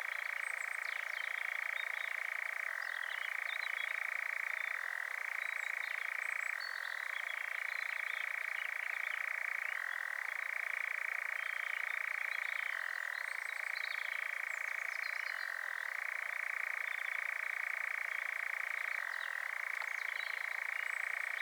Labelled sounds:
European Nightjar (Caprimulgus europaeus)
- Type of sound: song
- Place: Leusden, Leusden, Utrecht, Netherlands
- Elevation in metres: 40
- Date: 2017-05-27 21:53